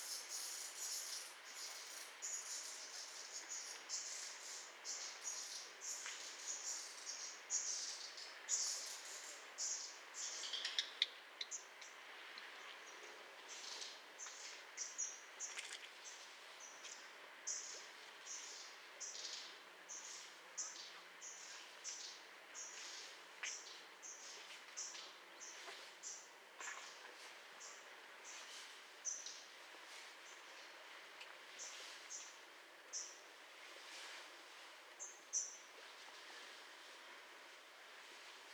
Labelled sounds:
Black Redstart (Phoenicurus ochruros)